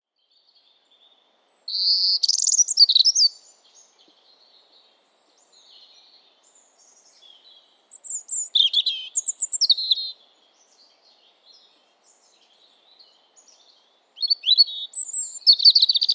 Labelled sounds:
European Robin (Erithacus rubecula)
- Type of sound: alarm call, call, song
- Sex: male
- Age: adult
- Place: Sisalde, Ames, A Coruña, Galicia, Spain
- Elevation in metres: 30
- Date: 2024-01-24 16:30
- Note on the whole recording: SNR 61 dB .A male sings on an oak branch and at 2:50 it stops and uttering 8 kHz alarm calls and short 4800 Hz contact calls while, 3 meters below, another robin gives a long series of tik calls. The first robin sings again at the end of the calls at 3:47